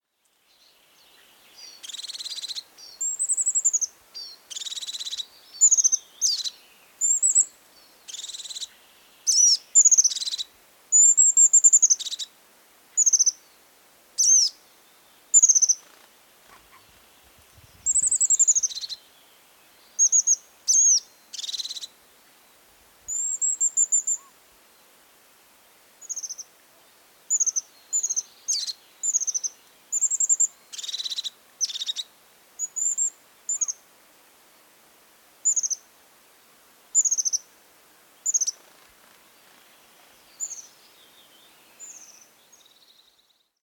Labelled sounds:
European Crested Tit (Lophophanes cristatus)
- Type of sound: call
- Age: adult
- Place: Puumala, Mikkeli sub-region, Southern Savonia, Finland
- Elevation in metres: 80
- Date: 2020-06-15 07:10
- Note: Two birds searching food and flying from tree to tree